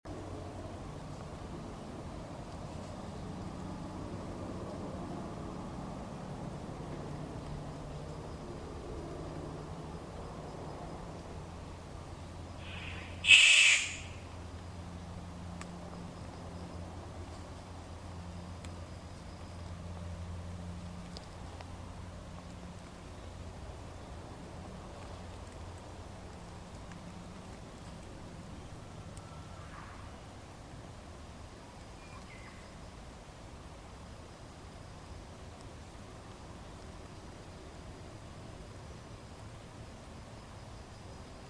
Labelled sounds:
Victoria's Riflebird (Ptiloris victoriae)
- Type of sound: call
- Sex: male
- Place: Cassowary House, Kuranda, Queensland, Australia
- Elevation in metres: 360
- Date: 2013-06-22 08:00
- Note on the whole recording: A male on his song post calling sporadically, with 2 other males within auditory contact, responding to each others calls. Calls at this time of year-midwinter- are infrequent with maybe 2 or 3 minutes between each in the early morning; frequency will increase as it warms up from August on and the display season commences